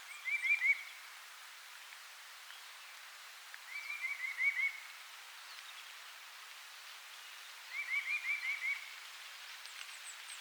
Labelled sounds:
White-breasted Nuthatch (Sitta carolinensis)
- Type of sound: song